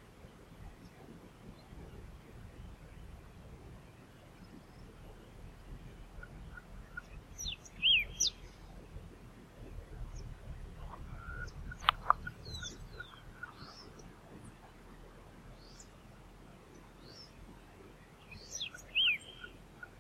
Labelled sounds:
Golden-billed Saltator (Saltator aurantiirostris)